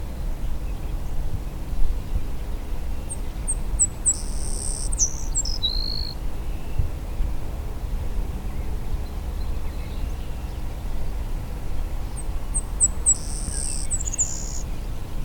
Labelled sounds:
Savannah Sparrow (Passerculus sandwichensis)
- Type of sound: song
- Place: Michigan, St. Clair County, United States
- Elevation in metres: 250
- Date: 2008-06-17